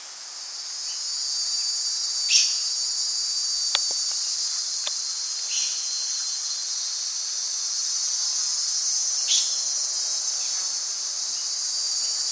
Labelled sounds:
Olivaceous Flatbill (Rhynchocyclus olivaceus)
- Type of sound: call
- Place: Plantation Trail, Panama
- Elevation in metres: 170
- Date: 2012-08-27 10:30